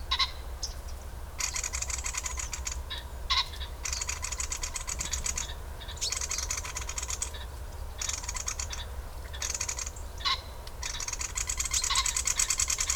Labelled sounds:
Mistle Thrush (Turdus viscivorus)
- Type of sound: call